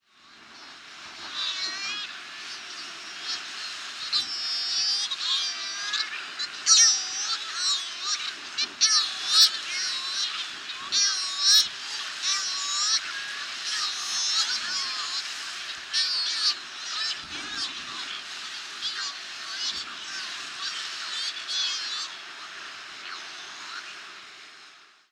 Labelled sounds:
Scopoli's Shearwater (Calonectris diomedea)
- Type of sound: call
- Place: Bonifacio, Corse-du-Sud, Corse, France
- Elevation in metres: 10
- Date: 2021-06-29 00:30